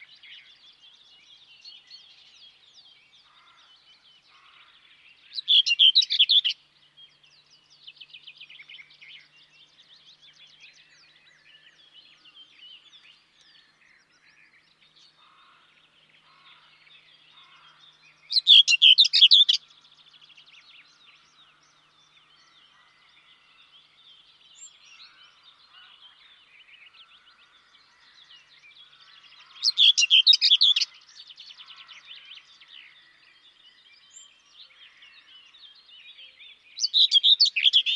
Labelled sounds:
Common Whitethroat (Curruca communis)